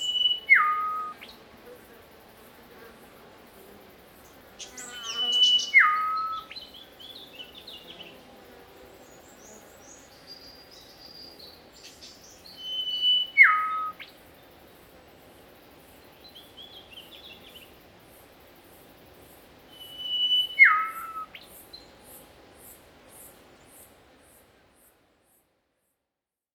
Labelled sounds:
Olive Whistler (Pachycephala olivacea)
- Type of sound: song